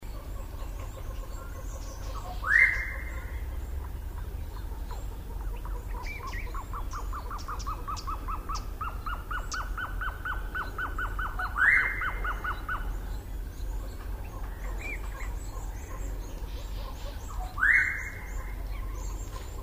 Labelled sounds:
Black-headed Oriole (Oriolus larvatus)
- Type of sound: call
- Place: Hoedspruit, South Africa
- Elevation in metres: 512
- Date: 2009-04-15 07:50